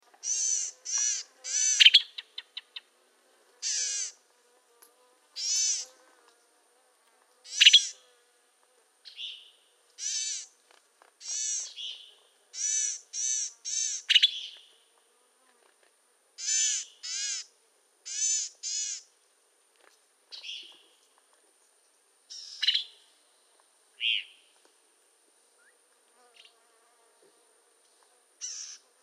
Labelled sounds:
Black-capped Gnatcatcher (Polioptila nigriceps)
- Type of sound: call
- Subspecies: restricta
- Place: Guadalupe Canyon, Hidalgo County, New Mexico, United States
- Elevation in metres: 1300
- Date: 2020-08-22 09:29
- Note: seen and heard, and even then I am never fully comfortable with gnatcatcher ID, but these looked and sound like Black-capped to me, in regular spot for them